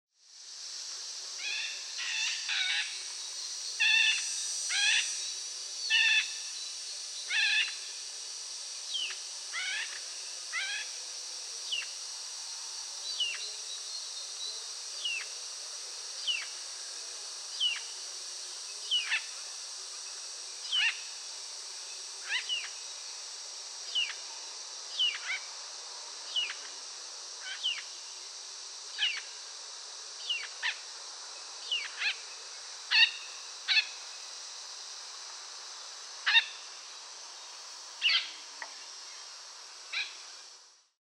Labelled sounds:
Long-tailed Parakeet (Psittacula longicauda)